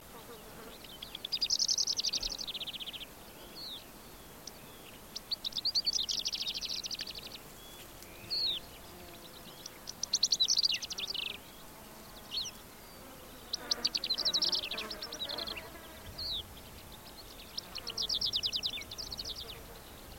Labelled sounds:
Greater Short-toed Lark (Calandrella brachydactyla)
- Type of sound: song
- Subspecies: brachydactyla
- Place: Réserve Naturelle des Coussouls de Crau, Saint Martin de Crau, Provence, France
- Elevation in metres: 20
- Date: 2017-06-02 11:00